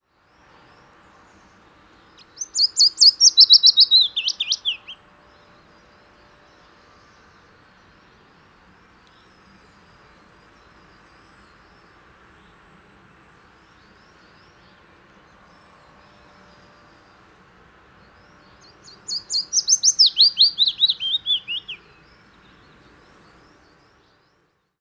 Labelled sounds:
Willow Warbler (Phylloscopus trochilus)
- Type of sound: song
- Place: Carlecotes Ponds, South Yorkshire, England, United Kingdom
- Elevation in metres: 340
- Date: 2023-04-17 11:58
- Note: Example of song with relatively slow-paced opening sequence